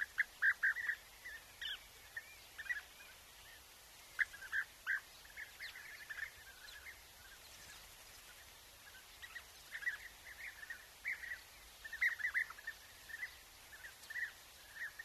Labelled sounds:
European Bee-eater (Merops apiaster)